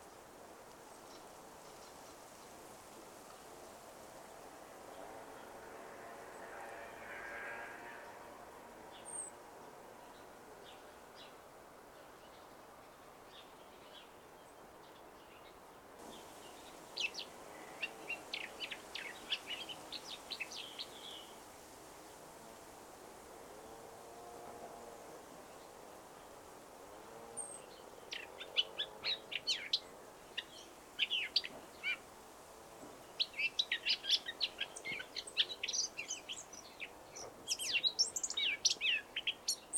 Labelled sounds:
Eurasian Blackcap (Sylvia atricapilla)
- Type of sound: song